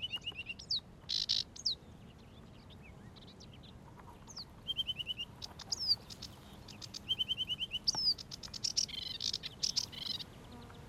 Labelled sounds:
Sedge Warbler (Acrocephalus schoenobaenus)
- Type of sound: song